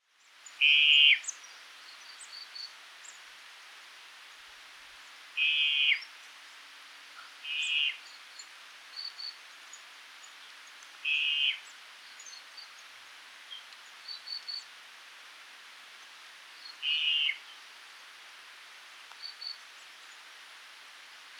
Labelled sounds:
Black-collared Starling (Gracupica nigricollis)
- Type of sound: call
- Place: Don Daeng, Champasak, Laos
- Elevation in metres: 100
- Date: 2022-11-20 09:30
- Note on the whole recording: Two birds calling while perched in a tree in open farmland with scattered trees; same as XC766448